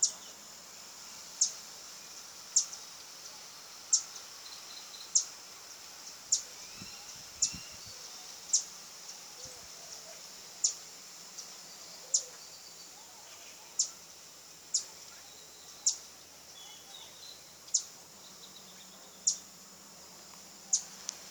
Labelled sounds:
American Redstart (Setophaga ruticilla)
- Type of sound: call